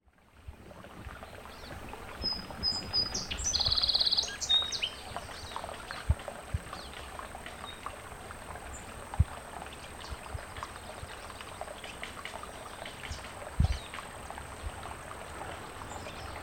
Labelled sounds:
Song Sparrow (Melospiza melodia)
- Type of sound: song
- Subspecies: fallax
- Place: Empire Gulch, Las Cienegas NCA, Pima County, Arizona, United States
- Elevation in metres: 1400
- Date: 2021-05-12 09:37